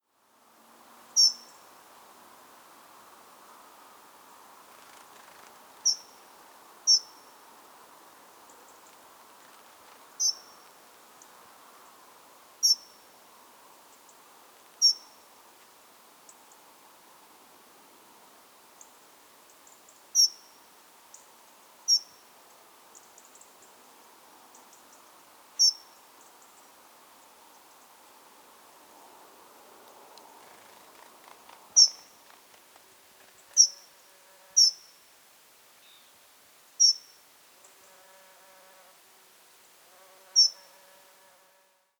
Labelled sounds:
Dunnock (Prunella modularis)
- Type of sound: call
- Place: Marseille, Bouches-du-Rhône, Provence-Alpes-Côte d'Azur, France
- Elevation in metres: 420
- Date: 2015-12-06 14:00